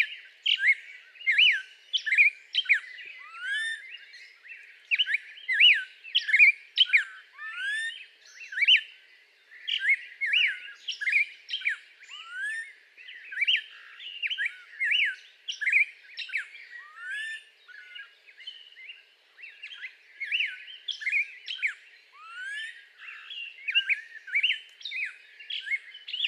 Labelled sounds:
Yellow Grosbeak (Pheucticus chrysopeplus)
- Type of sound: song